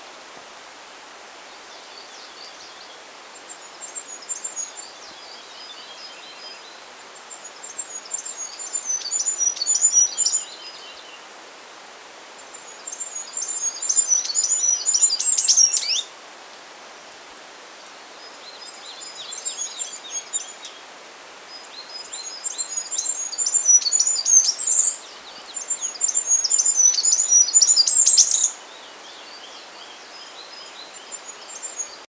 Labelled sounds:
Goldcrest (Regulus regulus)
- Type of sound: song